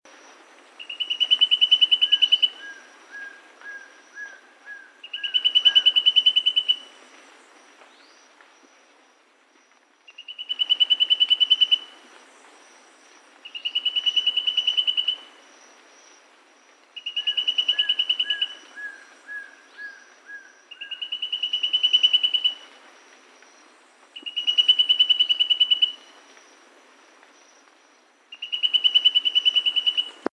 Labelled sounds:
Trilling Gnatwren (Ramphocaenus melanurus)
- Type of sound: song
- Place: Estação Veracel, Porto Seguro, Bahia, Brazil
- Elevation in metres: 80
- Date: 2004-09-13 00:00